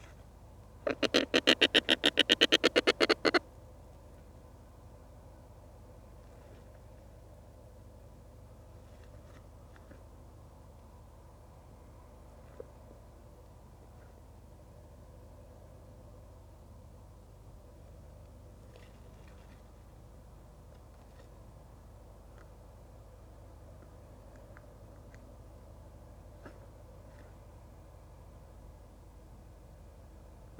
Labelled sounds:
Snow Petrel (Pagodroma nivea)
- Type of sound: call
- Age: adult
- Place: Troll Station, Norway, Antarctica
- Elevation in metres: 1300
- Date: 2020-02-13 00:00
- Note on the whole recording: Zoom H5 and EM-172 on bamboo stick ca. 15 cm apart (stereo setup) left for 24h in breeding area hoping birds would return from the sea ab. 210 kms further north. Time uncertain due to internal clock failed but 24h daylight in the Antarctic